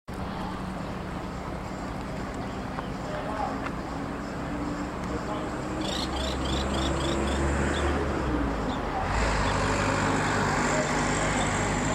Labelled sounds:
African Grey Woodpecker (Dendropicos goertae)
- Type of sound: call
- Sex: male
- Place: Bolgatanga, Bolgatanga Municipal, Upper East, Ghana
- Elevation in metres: 170
- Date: 2014-04-05 06:30
- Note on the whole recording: The bird was in an acacia near the hotel, in a quite suburban part of Bolgatanga, and called a lot